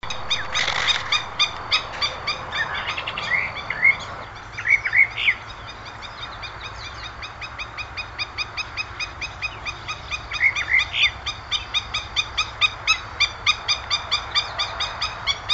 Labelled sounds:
Black-necked Stilt (Himantopus mexicanus)
- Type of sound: ?alarm calls, Song
- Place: 16 km w Barquisimeto, Venezuela
- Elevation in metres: 650
- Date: 2011-03-17